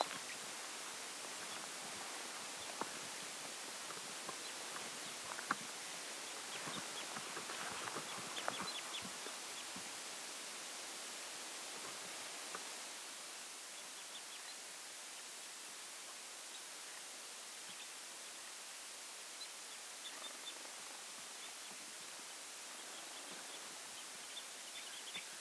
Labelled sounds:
Red Crossbill (Loxia curvirostra)
- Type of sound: call